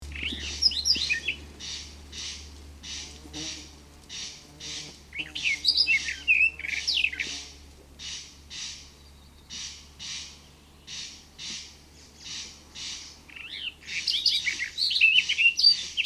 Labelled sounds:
Barred Warbler (Curruca nisoria)
- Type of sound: song
- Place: Kökar, Åland, Finland
- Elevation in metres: 0
- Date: 2017-07-02 12:30
- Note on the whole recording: SNR 53dB(ISO/ITU)